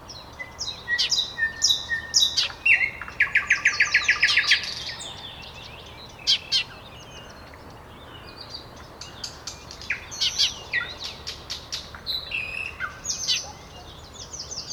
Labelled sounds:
Eurasian Tree Sparrow (Passer montanus)
- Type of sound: call